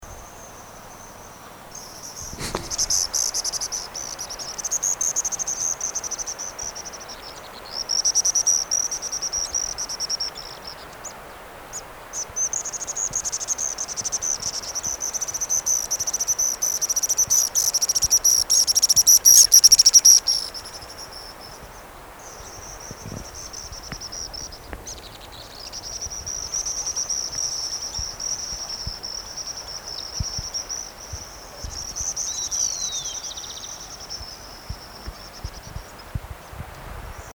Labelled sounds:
Andean Swift (Aeronautes andecolus)
- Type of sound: flight call
- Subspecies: parvulus
- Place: Arica, Arica, Región de Arica y Parinacota, Chile
- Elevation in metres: 850
- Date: 2015-09-29 19:00